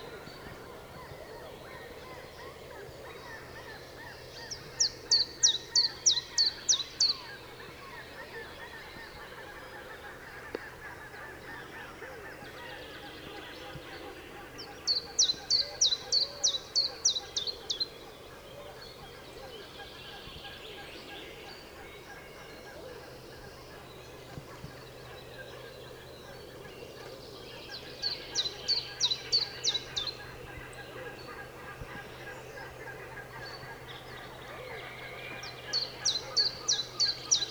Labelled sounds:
Common Chiffchaff (Phylloscopus collybita)
- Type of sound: song